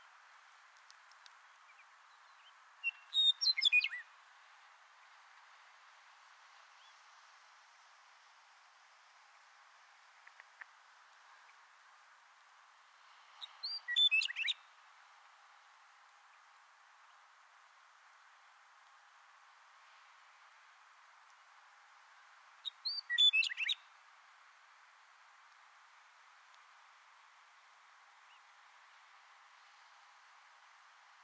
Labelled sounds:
Western Meadowlark (Sturnella neglecta)
- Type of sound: call, song
- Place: Port Allen Airport (near Hanapepe), Kauai County, Hawaii, United States
- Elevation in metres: 10
- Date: 2015-01-10 17:30